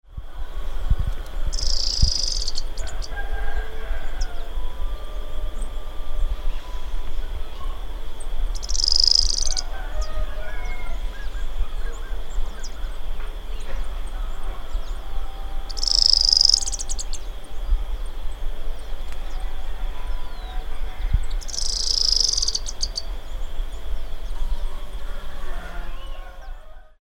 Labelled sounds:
Pale-tailed Canastero (Asthenes huancavelicae)
- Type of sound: song
- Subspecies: usheri
- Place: Aquibamba, Apurimac, Peru
- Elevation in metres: 2300
- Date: 2008-04-16 7:40